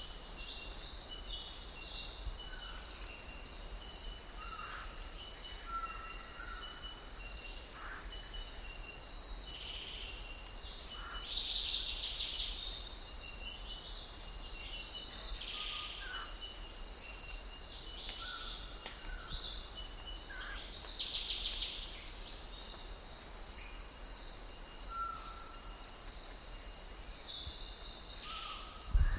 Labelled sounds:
Sao Tome Shorttail (Motacilla bocagii)
- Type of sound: song